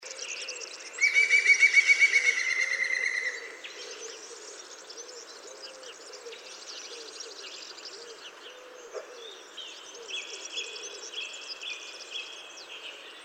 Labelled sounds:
Iberian Green Woodpecker (Picus sharpei)
- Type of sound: song
- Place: El Baix Llobregat (near Abrera), Barcelona, Catalunya, Spain
- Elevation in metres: 90
- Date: 2020-03-08 08:00